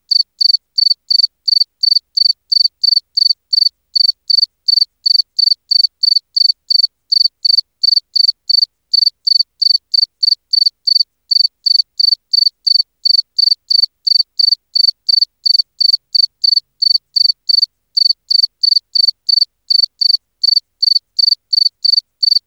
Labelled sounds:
Two-spotted Cricket (Gryllus bimaculatus)
- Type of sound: calling song